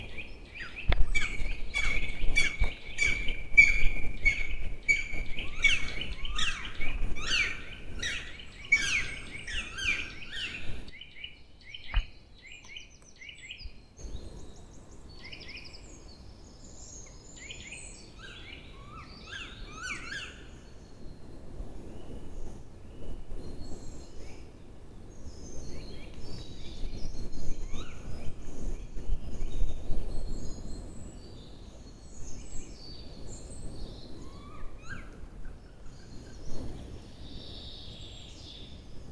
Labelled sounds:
Black Woodpecker (Dryocopus martius)
- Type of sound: alarm call
- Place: Kampinos National Park (near Cisowe), nowodworski, mazowieckie, Poland
- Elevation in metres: 70
- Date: 2018-04-06 09:00